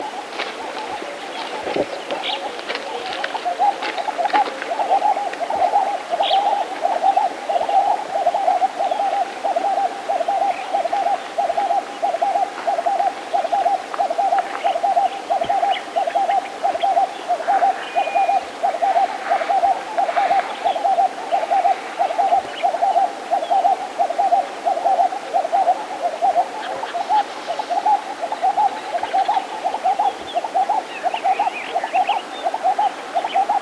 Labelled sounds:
Vinaceous Dove (Streptopelia vinacea)
- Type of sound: song
- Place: Bouna, Savanes, Ivory Coast
- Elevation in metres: 200
- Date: 2018-01-26 07:00